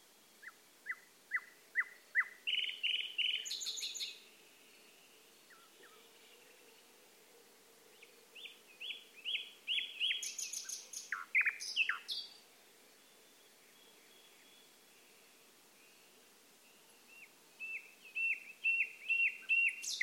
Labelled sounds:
Common Nightingale (Luscinia megarhynchos)
- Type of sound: song